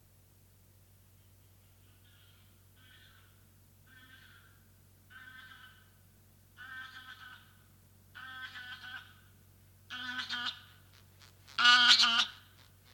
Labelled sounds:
Greylag Goose (Anser anser)
- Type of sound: flight call
- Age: adult
- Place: Rùm, Highland Council, Scotland, United Kingdom
- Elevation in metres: 10
- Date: 2021-04-25 04:37